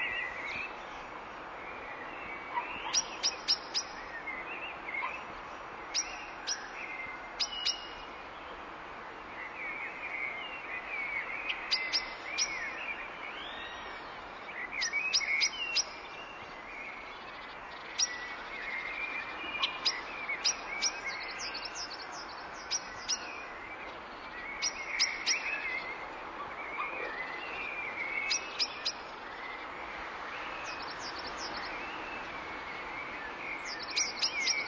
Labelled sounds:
Common Blackbird (Turdus merula)